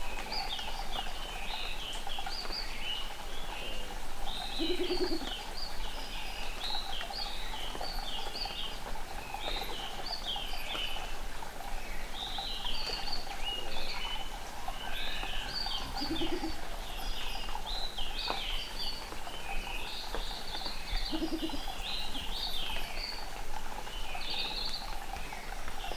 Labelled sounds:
Rufous Motmot (Baryphthengus martii)
- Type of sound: dawn song